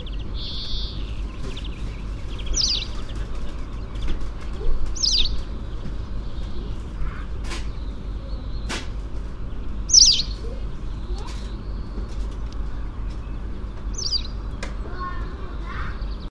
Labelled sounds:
White Wagtail (Motacilla alba)
- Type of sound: call